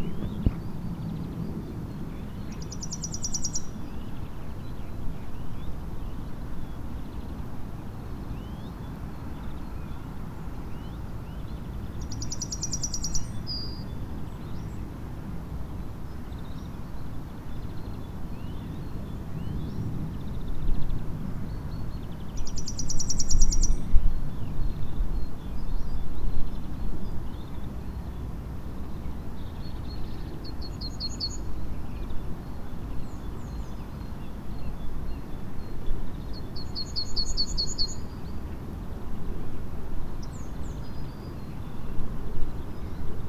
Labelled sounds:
Yellowhammer (Emberiza citrinella)
- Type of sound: song